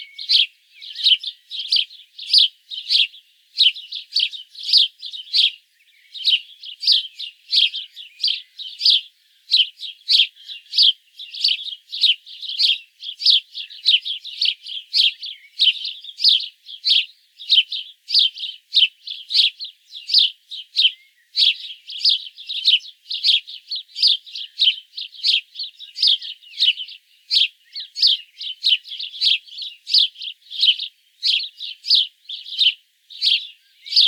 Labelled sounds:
House Sparrow (Passer domesticus)
- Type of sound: song